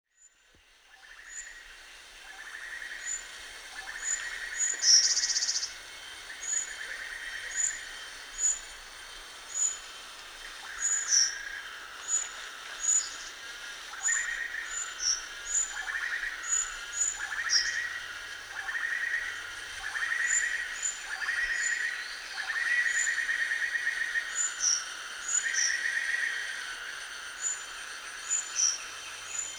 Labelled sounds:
Rufous-chested Flycatcher (Ficedula dumetoria)
- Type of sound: call
- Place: Danum Valley, Sabah, Borneo, Malaysia
- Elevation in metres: 240